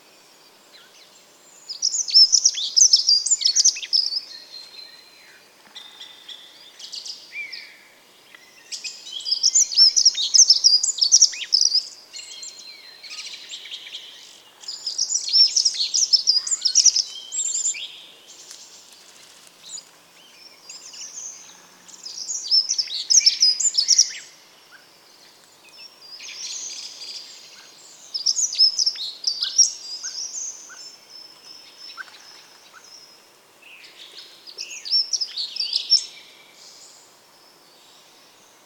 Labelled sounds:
Dunnock (Prunella modularis)
- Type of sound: song